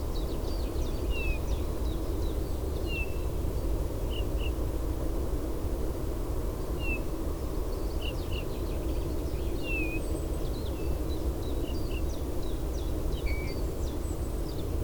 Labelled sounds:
Eurasian Bullfinch (Pyrrhula pyrrhula)
- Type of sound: call, song
- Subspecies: europaea
- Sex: male
- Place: Poigny-la-Forêt, Yvelines, Île-de-France, France
- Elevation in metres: 180
- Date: 2011-03-25 08:30